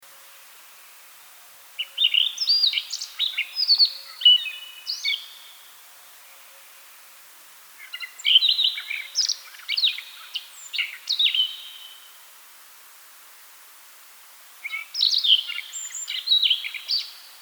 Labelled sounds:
Siberian Rubythroat (Calliope calliope)
- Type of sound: song
- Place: Mungunmorit, Töv (not exact location), Mongolia
- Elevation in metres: 1600
- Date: 2017-06-06 08:18